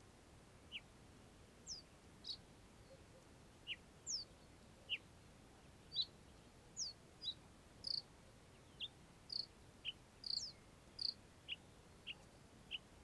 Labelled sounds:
Bluethroat (Luscinia svecica)
- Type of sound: song